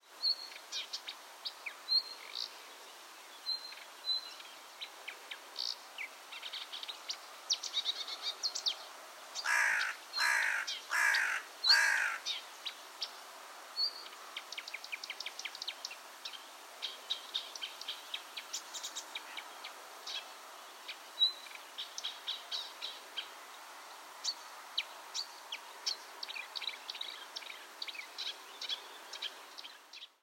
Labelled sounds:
Marsh Warbler (Acrocephalus palustris)
- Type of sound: imitation, song
- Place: Liechtenstein
- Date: 2023-06-27 08:00
- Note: in a bush in wetland